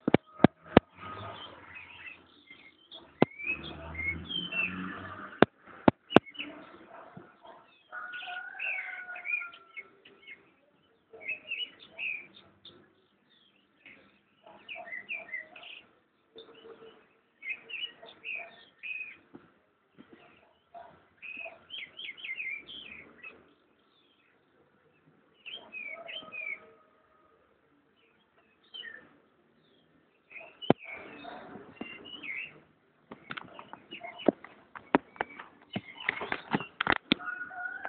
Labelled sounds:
Great Thrush (Turdus fuscater)
- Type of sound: dawnsong
- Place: Vereda Cerca de Piedra. Chía, Cundinamarca., Colombia
- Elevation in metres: 2600
- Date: 2015-07-15 05:31